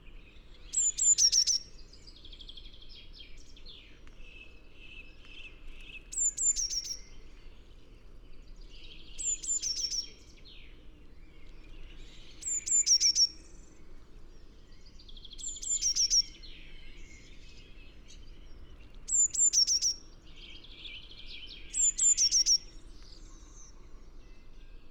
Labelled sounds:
Eurasian Blue Tit (Cyanistes caeruleus)
- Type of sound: call